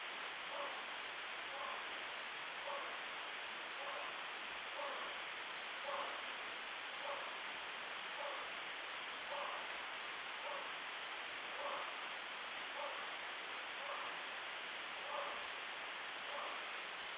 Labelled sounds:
Barking Frog (Craugastor augusti)
- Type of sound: advertisement call
- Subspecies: latrans
- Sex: male
- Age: adult
- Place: Kerrville, Kerr County, Texas, United States
- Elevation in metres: 550
- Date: 2013-03-31 21:00